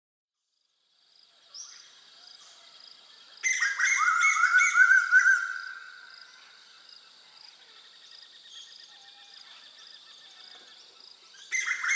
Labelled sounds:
Pacific Koel (Eudynamys orientalis)
- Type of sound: call, song
- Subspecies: cyanocephalus
- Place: Koombooloomba, Tablelands Regional, Queensland, Australia
- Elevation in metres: 700
- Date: 2020-01-19 07:30